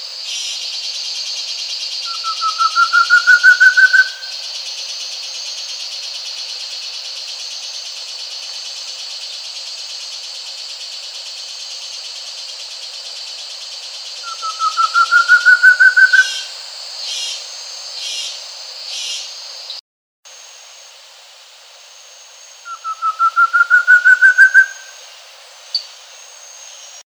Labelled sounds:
Thicket Antpitta (Hylopezus dives)
- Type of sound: song